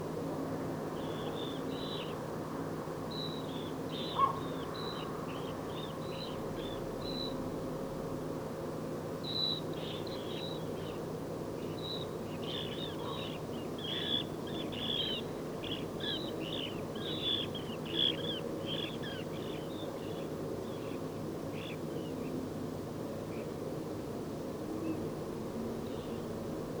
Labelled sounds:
Dunlin (Calidris alpina)
- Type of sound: call
- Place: Great Britain (near Ulverston), Cumbria, England, United Kingdom
- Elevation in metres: 20
- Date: 2022-05-08 00:45